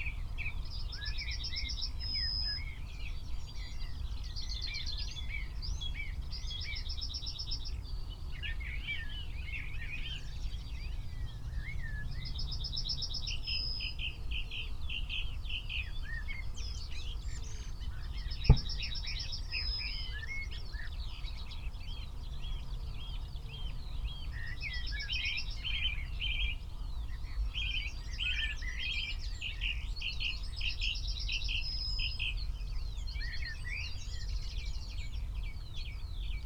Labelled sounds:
Song Thrush (Turdus philomelos)
- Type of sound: song